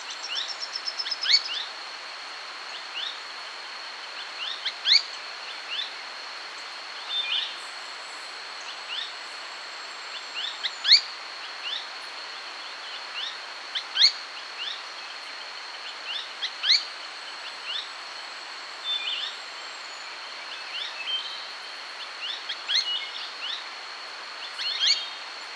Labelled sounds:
Azara's Spinetail (Synallaxis azarae)
- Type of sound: call